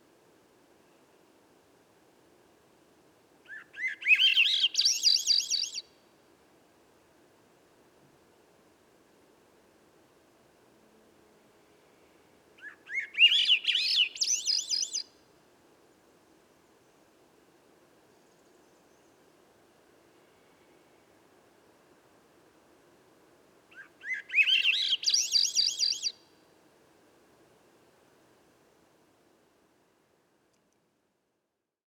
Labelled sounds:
Swainson's Thrush (Catharus ustulatus)
- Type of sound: song